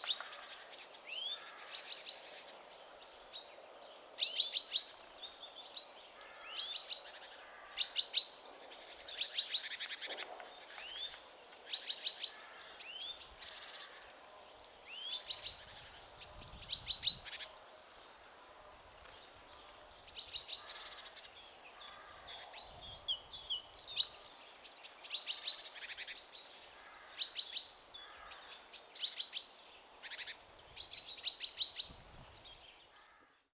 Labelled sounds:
Great Tit (Parus major)